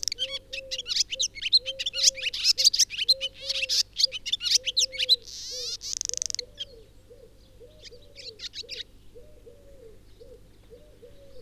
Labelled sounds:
Barn Swallow (Hirundo rustica)